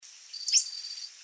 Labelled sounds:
Planalto Hermit (Phaethornis pretrei)
- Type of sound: flight call
- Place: Achira, Samaipata, Santa Cruz, Bolivia
- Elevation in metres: 1570
- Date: 2021-02-19 11:32
- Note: DCB 821-9b